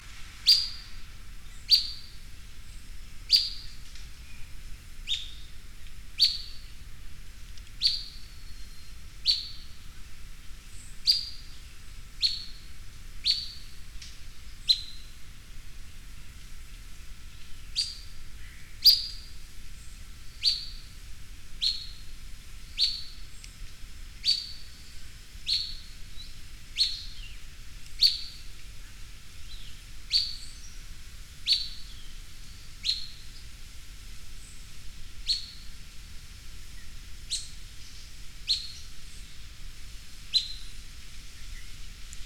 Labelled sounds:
Olivaceous Woodcreeper (Sittasomus griseicapillus)
- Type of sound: call
- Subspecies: sylviellus
- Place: Itatiaia National Park, Rio de Janeiro, Brazil
- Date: 2004-07-30 09:30
- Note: ID certainty 100%. (Archiv. tape 328 side A track 13 seq. A)